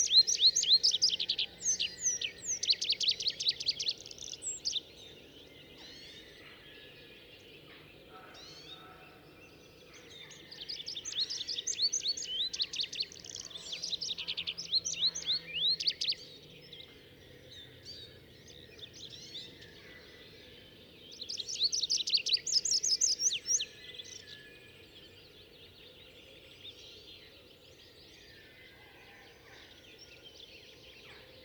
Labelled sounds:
Tree Pipit (Anthus trivialis)
- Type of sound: song